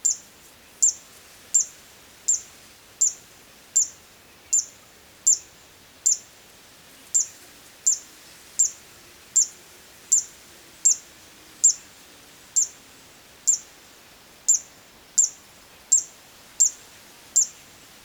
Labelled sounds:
Zitting Cisticola (Cisticola juncidis)
- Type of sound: flight call